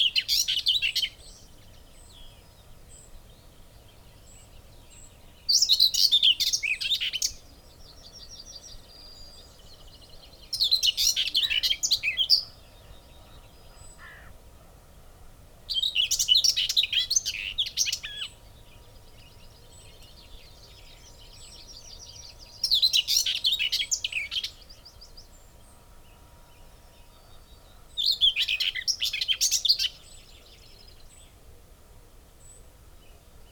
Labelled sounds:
Common Whitethroat (Curruca communis)
- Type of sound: song